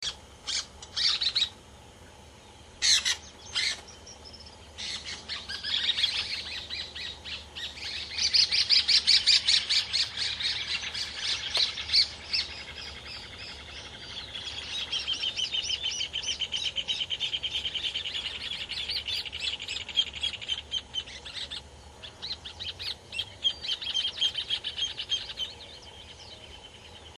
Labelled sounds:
Rufous Hornero (Furnarius rufus)
- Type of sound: call, duet, song
- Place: Minas, Uruguay
- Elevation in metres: 00
- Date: 2006-09-27 18:00